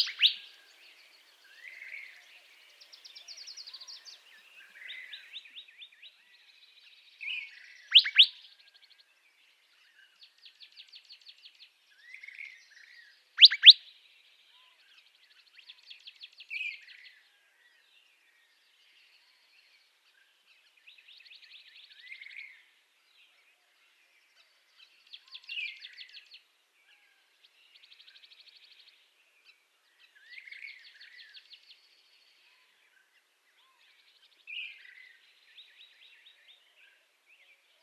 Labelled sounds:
Curve-billed Thrasher (Toxostoma curvirostre)